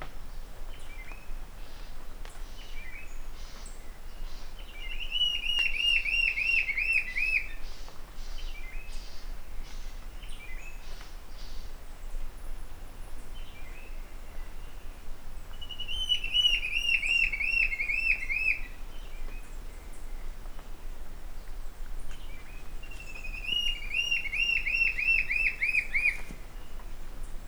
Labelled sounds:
Brown-billed Scythebill (Campylorhamphus pusillus)
- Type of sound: song